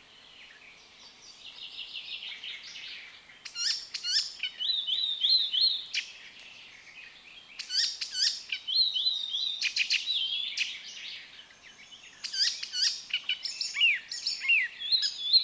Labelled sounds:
Icterine Warbler (Hippolais icterina)
- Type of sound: song